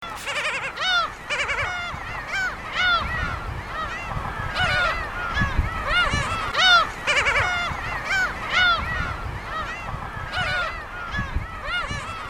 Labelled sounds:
Black-tailed Gull (Larus crassirostris)
- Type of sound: call, song
- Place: Khasanskiy rayon, Primorskiy kray, Russian Federation
- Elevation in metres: 30
- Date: 2016-06-15 08:30